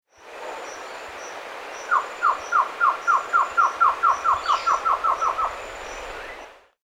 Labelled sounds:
Black Antshrike (Thamnophilus nigriceps)
- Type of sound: song
- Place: RNA El Paujil, Santander, Colombia
- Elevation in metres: 310
- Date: 2011-02-02 08:00